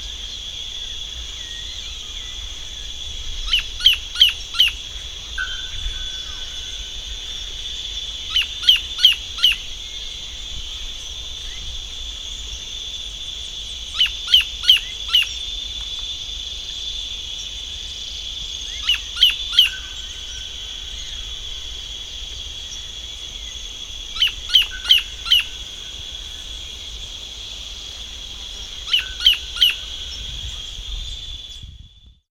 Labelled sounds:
Orange-breasted Thornbird (Phacellodomus ferrugineigula)
- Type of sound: song